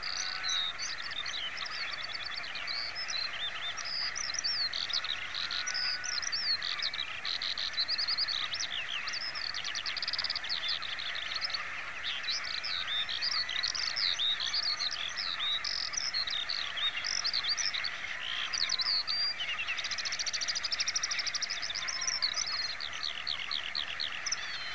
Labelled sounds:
Eurasian Skylark (Alauda arvensis)
- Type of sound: song